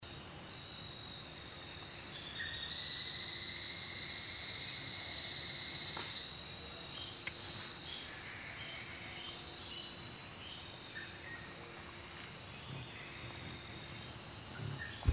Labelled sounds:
Santa Marta Tapaculo (Scytalopus sanctaemartae)
- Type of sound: complete duet and song
- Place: Magdalena: San Lorenzo ridge, Sierra Nevada de Santa Marta, Colombia
- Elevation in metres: 1800
- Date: 2007-02-04 17:23
- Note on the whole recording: Humid forest. Krabbe (2008) cuts 3 and 4. Tape reference: A 244-253